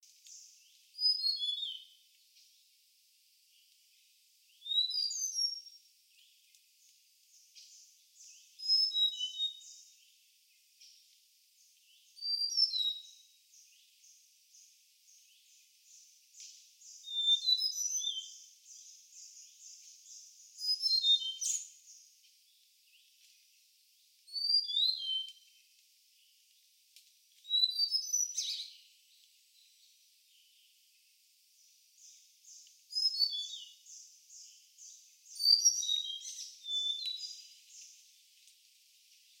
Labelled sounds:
Palawan Blue Flycatcher (Cyornis lemprieri)
- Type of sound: song
- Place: Narra, Palawan, Mount Victoria, Philippines
- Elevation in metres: 1300
- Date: 2016-05-12 14:30